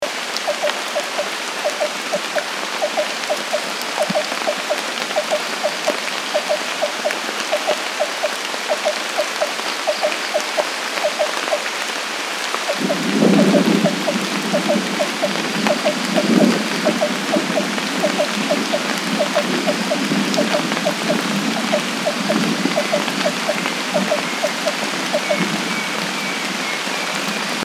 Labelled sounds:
Black-banded Barbet (Psilopogon javensis)
- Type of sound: song
- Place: Carita, West Java, Indonesia
- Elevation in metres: 240
- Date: 2013-10-31 06:30
- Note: [heavy rain rather spoils this recording]